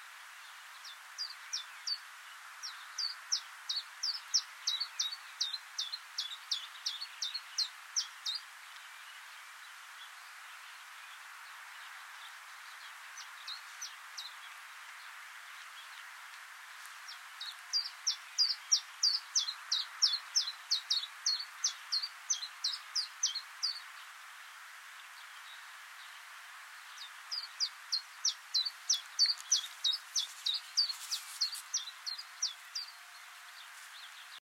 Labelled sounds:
Common Chiffchaff (Phylloscopus collybita)
- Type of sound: song